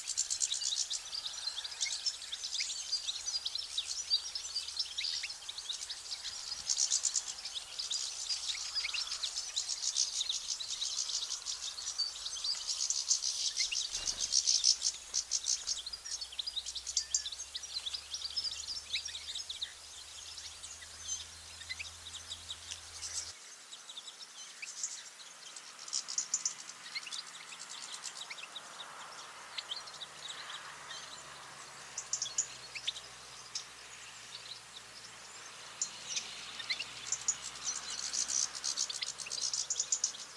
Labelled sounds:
European Goldfinch (Carduelis carduelis)